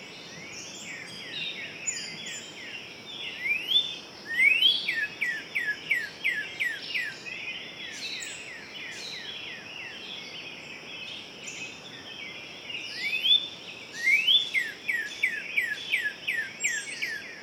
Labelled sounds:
Northern Cardinal (Cardinalis cardinalis)
- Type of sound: song